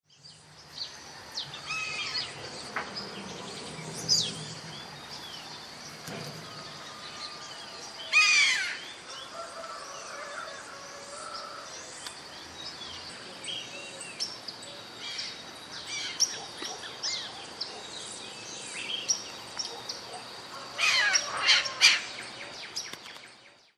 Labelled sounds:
Black Caracara (Daptrius ater)
- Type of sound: call, song
- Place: Sucúa, Morona Santiago, Ecuador
- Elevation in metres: 850
- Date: 2018-09-22 07:00